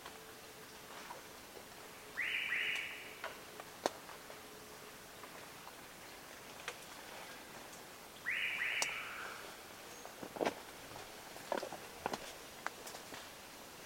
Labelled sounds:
Fülleborn's Boubou (Laniarius fuelleborni)
- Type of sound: call